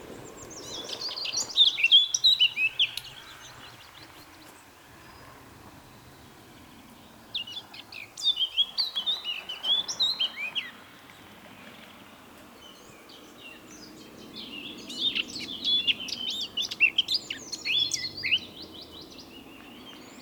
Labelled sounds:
Eurasian Blackcap (Sylvia atricapilla)
- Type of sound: duet, song
- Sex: male
- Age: adult
- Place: Helgøya, Ringsaker, Hedmark, Norway
- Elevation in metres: 280
- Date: 2023-05-20 15:11